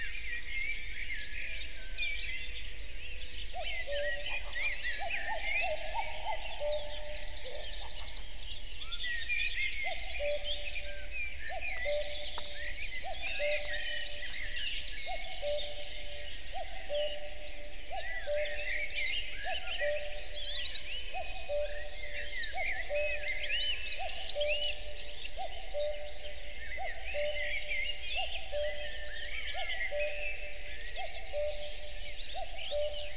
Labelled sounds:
Common Cuckoo (Cuculus canorus)
- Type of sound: song
- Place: Bishops Wood, near Chipnall, Shropshire/Staffordshire, England, United Kingdom
- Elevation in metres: 140
- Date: 2021-05-17 04:00